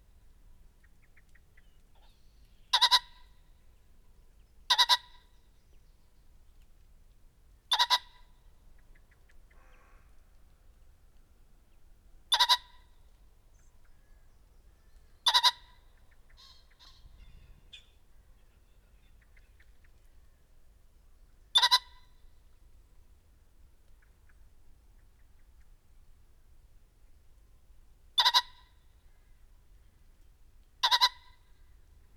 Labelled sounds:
Common Pheasant (Phasianus colchicus)
- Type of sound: call